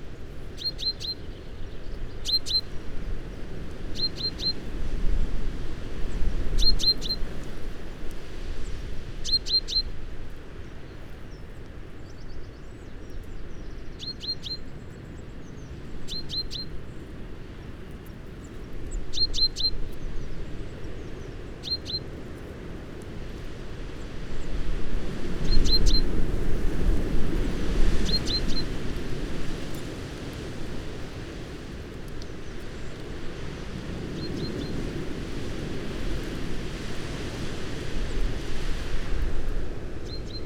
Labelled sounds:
Great Tit (Parus major)
- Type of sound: call